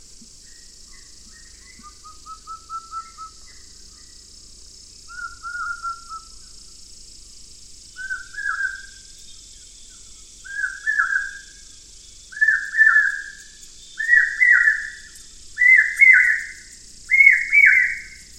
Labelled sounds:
Common Hawk-Cuckoo (Hierococcyx varius)
- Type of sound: call
- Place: Bondla Wildlife Sanctuary, North Goa, Goa, India
- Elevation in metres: 320
- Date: 2009-04-20 07:40